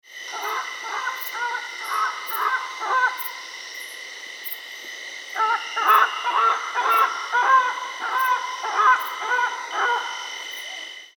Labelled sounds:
Spot-breasted Ibis (Bostrychia rara)
- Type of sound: flight call
- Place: Nyachisala Forest, Kakoma, Mwinilunga, Northwestern Province, Zambia
- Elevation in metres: 1400
- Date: 2020-07-02